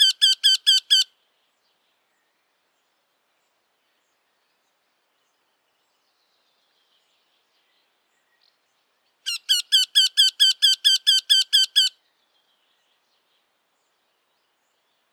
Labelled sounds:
Eurasian Wryneck (Jynx torquilla)
- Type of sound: song